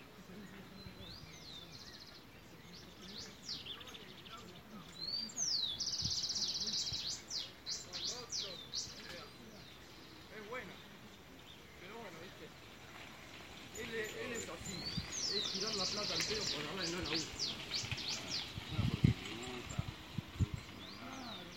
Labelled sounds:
Black-and-rufous Warbling Finch (Poospiza nigrorufa)
- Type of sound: song